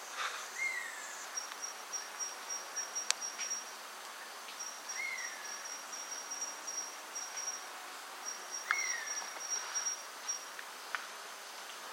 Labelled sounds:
Barred Hawk (Morphnarchus princeps)
- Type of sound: song
- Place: Fortuna Forest Reserve, Chiriquí, Panama
- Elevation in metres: 1400
- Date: 2012-08-24
- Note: former mystery recording